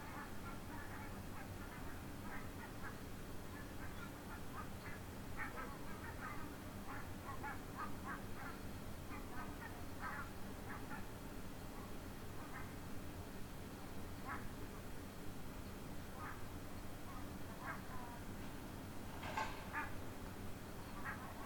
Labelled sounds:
Barnacle Goose (Branta leucopsis)
- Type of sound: nocturnal flight call